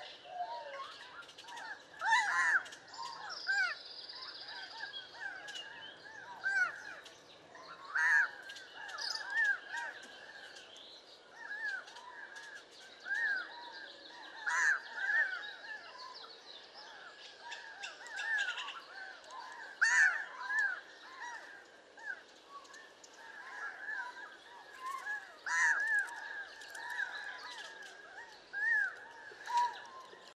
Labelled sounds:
Sinaloa Crow (Corvus sinaloae)
- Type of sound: call